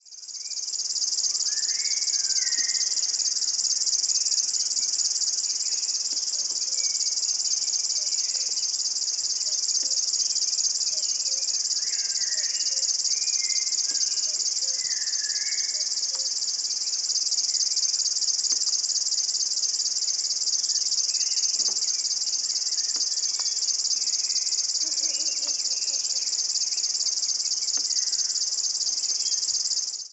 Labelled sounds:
River Warbler (Locustella fluviatilis)
- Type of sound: song
- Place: Kamari, Põltsamaa, Estonia
- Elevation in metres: 40
- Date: 2020-06-25 23:00